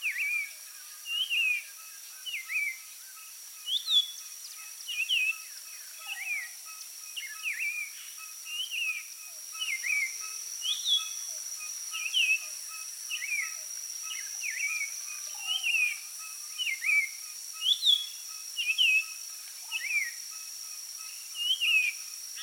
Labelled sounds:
Buff-throated Saltator (Saltator maximus)
- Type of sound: song